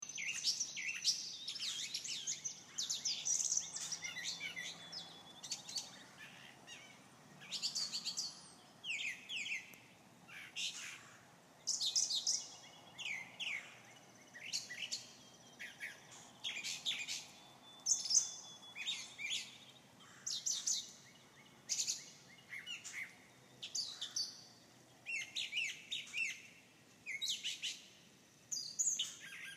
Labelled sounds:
Brown Thrasher (Toxostoma rufum)
- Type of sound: song
- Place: Tama (near Burlington), Des Moines, Iowa, United States
- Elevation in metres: 220
- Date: 2016-04-19 10:00
- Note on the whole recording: Singing from the top of a tree about 40' tall. There are probably a few background birds I missed but the ones listed are the most prevalent. Cowbirds landed nearby and are quite loud at about the 3:30 mark